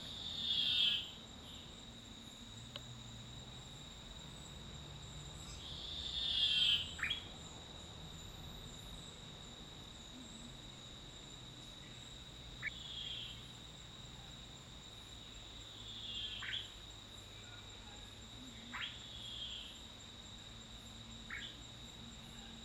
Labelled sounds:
Shining Flycatcher (Myiagra alecto)
- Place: Alexishafen, Madang, Madang Province, Papua New Guinea
- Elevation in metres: 54
- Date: 2020-04-04 08:30
- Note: Many harmonics